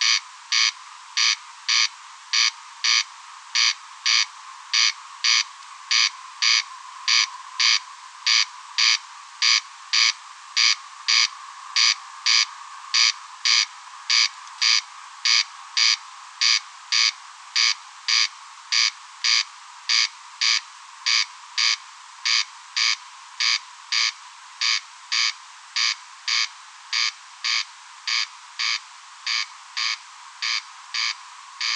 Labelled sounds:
Corn Crake (Crex crex)
- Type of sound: song